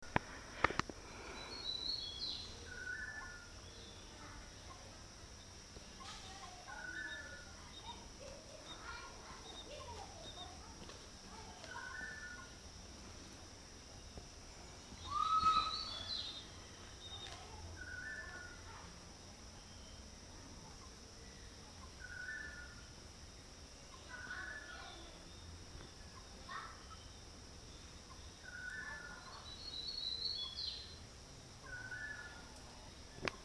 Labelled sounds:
Long-tailed Manakin (Chiroxiphia linearis)
- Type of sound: song
- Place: Cerro Guanacaure, Dept. of Choluteca, Honduras
- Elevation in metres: 600
- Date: 2015-07-11 07:30